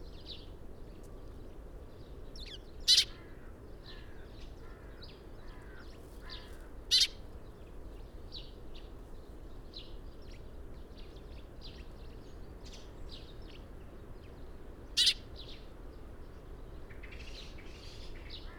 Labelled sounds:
Eurasian Tree Sparrow (Passer montanus)